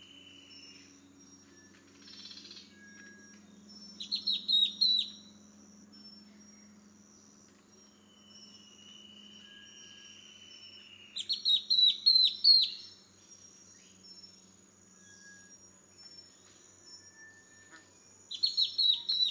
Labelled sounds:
Black-throated Antbird (Myrmophylax atrothorax)
- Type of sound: song